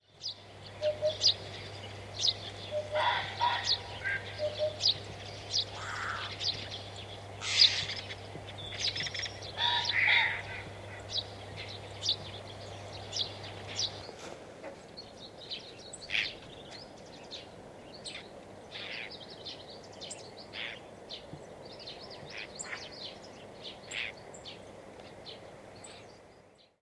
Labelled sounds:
Eurasian Hoopoe (Upupa epops)
- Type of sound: call, song
- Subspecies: saturata
- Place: Muraviovka Park, Russian Federation
- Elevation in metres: 120
- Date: 2016-05-05 07:17
- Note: Song at beginning, later calls wehn flushed